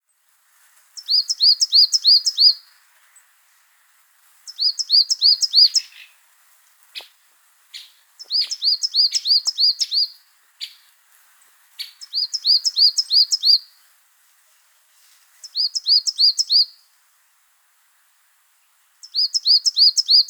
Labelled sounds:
Coal Tit (Periparus ater)
- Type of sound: song
- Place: Ilmajoki (near Mikkola), Seinäjoki, Etelä-Pohjanmaa, Finland
- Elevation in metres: 50
- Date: 2023-05-04 19:00